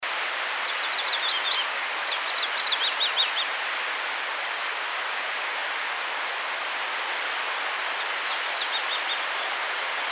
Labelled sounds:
Painted Whitestart (Myioborus pictus)
- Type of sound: song
- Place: Cave Creek Canyon, Middle Fork, Chiricahua Mountains, Cochise County, Arizona, United States
- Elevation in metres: 1800
- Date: 2014-08-23 08:00
- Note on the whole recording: Natural songs from 2-3 individuals as they actively foraged through the crowns of pines and oaks in mixed open forest near loud creek